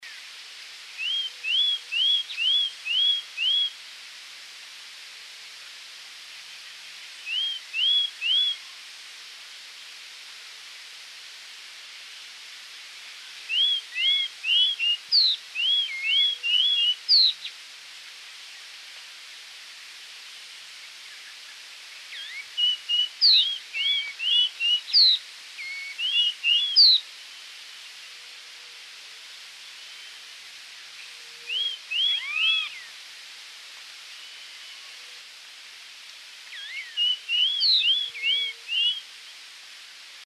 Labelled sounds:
Masked Gnatcatcher (Polioptila dumicola)
- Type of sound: duet, song
- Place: Rio Araguaia, Parque Estadual do Cantão, Pium, Tocantins, Brazil
- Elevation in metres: 175
- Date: 1999-09-25 10:20
- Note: DCB 286-5